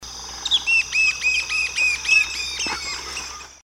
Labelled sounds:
Narrow-billed Woodcreeper (Lepidocolaptes angustirostris)
- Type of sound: song
- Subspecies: angustirostris
- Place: Aquidauana, MS. Road to Barra Mansa, Brazil
- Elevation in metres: 174
- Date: 2000-01-12 06:26